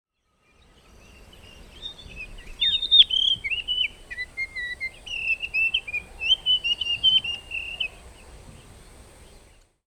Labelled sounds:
Mangrove Gerygone (Gerygone levigaster)
- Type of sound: song
- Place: Boonooroo, Fraser Coast Regional, Queensland, Australia
- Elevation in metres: 0
- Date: 2022-02-13 08:30